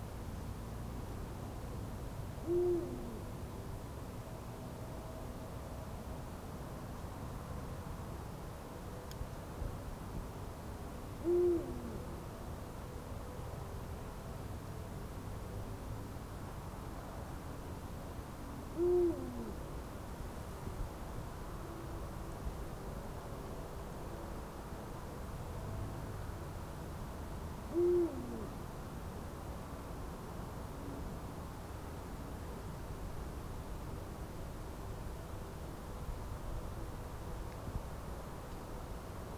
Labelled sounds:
Eurasian Eagle-Owl (Bubo bubo)
- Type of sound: song